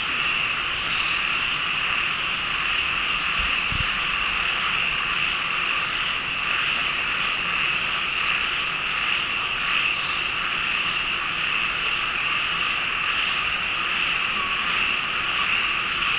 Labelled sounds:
Collared Scops Owl (Otus lettia)